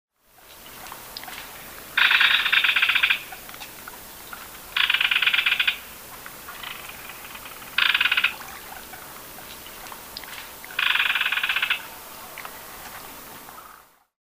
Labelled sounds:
Belted Kingfisher (Megaceryle alcyon)
- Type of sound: call
- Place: Peña Blanca Lake, Arizona, United States
- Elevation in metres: 1200
- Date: 2017-12-27 17:33